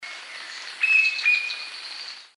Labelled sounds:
Ochre-backed Woodpecker (Celeus ochraceus)
- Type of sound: song
- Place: Serra de Baturite, Ceara, Brazil
- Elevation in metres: 700
- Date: 1998-03-16 06:58
- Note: Hotel Remanso. Humid forest. Natural